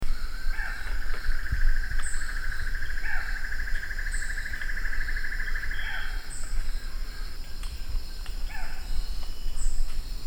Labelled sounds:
White-necked Puffbird (Notharchus hyperrhynchus)
- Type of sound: song
- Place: Porto Velho, State of Rondônia, Brazil
- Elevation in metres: 150
- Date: 2015-08-16 07:00